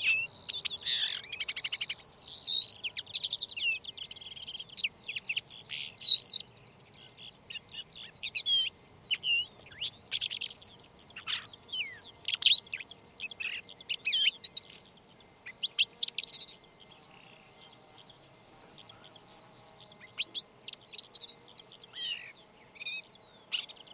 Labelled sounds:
Red-backed Shrike (Lanius collurio)